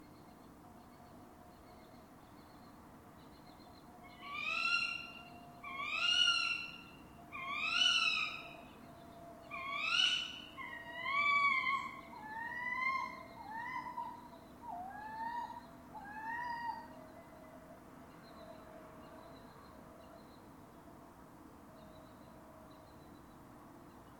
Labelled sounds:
Tawny Owl (Strix aluco)
- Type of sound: call
- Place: Onnaing, Nord, Hauts-de-France, France
- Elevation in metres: 30
- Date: 2019-09-11 01:00